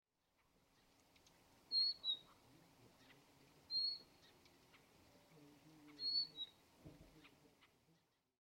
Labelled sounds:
Siberian Rubythroat (Calliope calliope)
- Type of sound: call
- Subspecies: calliope
- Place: Khurkh Bird Ringing Station, Binder, Khentii, Mongolia
- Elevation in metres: 1100
- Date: 2022-08-30 09:00